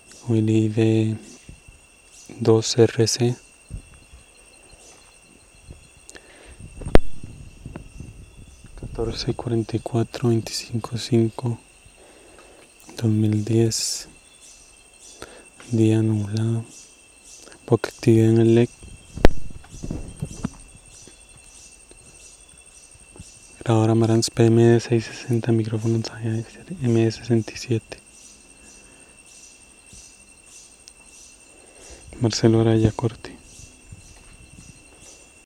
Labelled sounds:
Long-billed Hermit (Phaethornis longirostris)
- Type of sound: song